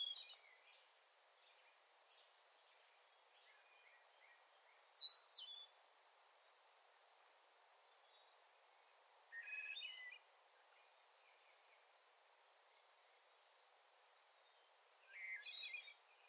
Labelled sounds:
Ruddy-capped Nightingale-Thrush (Catharus frantzii)
- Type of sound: song